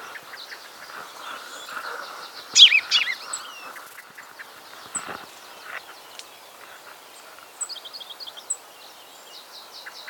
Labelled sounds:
Common Chaffinch (Fringilla coelebs)
- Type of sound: call